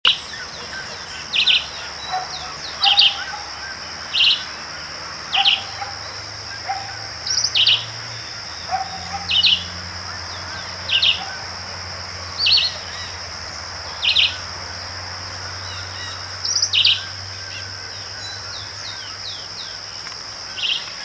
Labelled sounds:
Chivi Vireo (Vireo chivi)
- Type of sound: song
- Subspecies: chivi
- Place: Lavras, Ribeirão Vermelho, Minas Gerais, Brazil
- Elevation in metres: 800
- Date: 2014-11-09 08:19